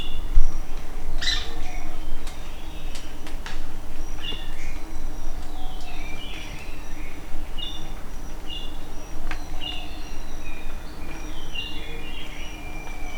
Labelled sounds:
Stub-tailed Spadebill (Platyrinchus cancrominus)
- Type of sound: call
- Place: Pooks Hill Lodge (near Springfield), Cayo District, Belize
- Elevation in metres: 90
- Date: 2023-04-21 07:34